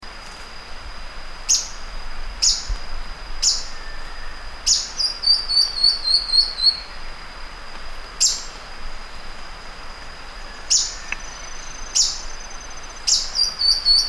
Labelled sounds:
Dusky Leaftosser (Sclerurus obscurior)
- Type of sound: call, song
- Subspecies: macconnelli
- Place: Taquaruçu, Palmas, Tocantins, Brazil
- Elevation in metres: 480
- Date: 2013-11-13 06:23
- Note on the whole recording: Recorded in a slope forest near steam